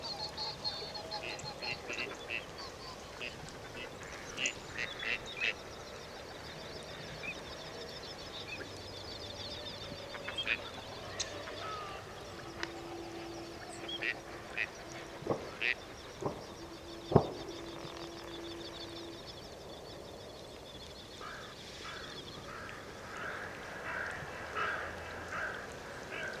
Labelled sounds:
Gadwall (Mareca strepera)
- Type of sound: flight call
- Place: Saulgé, Vienne, Aquitaine-Limousin-Poitou-Charentes, France
- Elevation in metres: 130
- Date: 2021-01-17 09:00